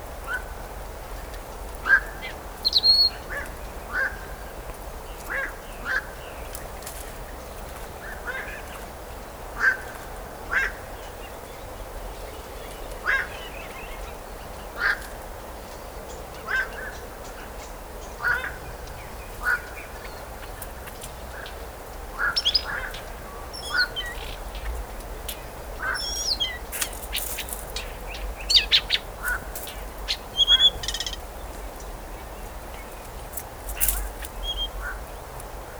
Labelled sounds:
Black-crowned Night Heron (Nycticorax nycticorax)
- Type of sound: flight call